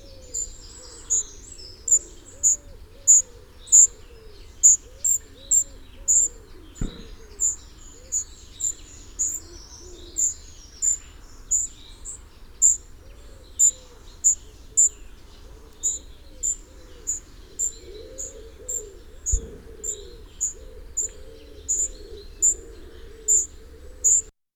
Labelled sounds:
Spotted Flycatcher (Muscicapa striata)
- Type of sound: call